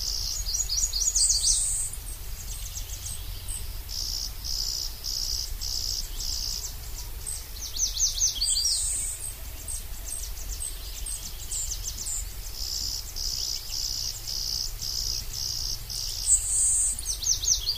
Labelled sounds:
Clay-colored Sparrow (Spizella pallida)
- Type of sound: song